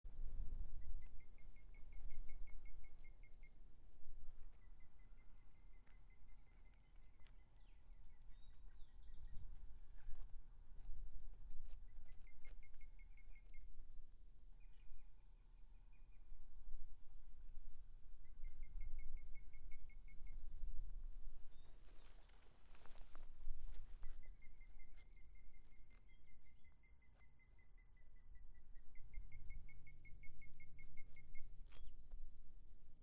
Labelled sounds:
Olive-crowned Crescentchest (Melanopareia maximiliani)
- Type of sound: song
- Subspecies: argentina
- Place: W of Comarapa, Santa Cruz dept., Bolivia
- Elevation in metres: 2200
- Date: 2016-09-09 09:00
- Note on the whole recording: Up to three different individuals (two of them rather distant), in low scrub